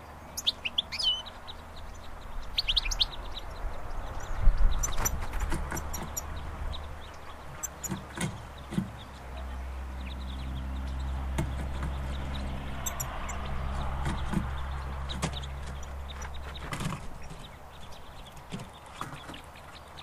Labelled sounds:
European Goldfinch (Carduelis carduelis)